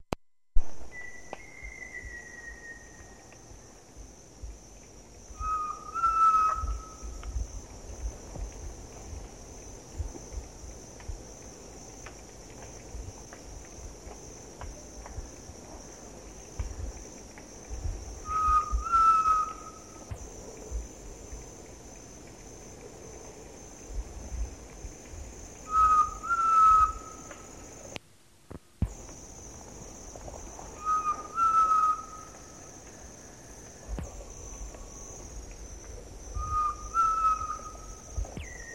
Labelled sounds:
Elusive Antpitta (Grallaria eludens)
- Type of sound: song
- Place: Manu Wildlife Centre, Madre de Dios, Peru
- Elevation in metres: 320